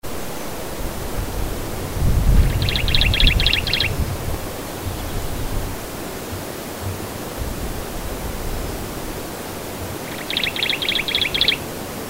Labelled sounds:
Juniper Titmouse (Baeolophus ridgwayi)
- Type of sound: song
- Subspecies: ridgwayi
- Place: Fravert Reservoir, Rifle, Colorado, United States
- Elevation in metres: 500
- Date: 2010-04-20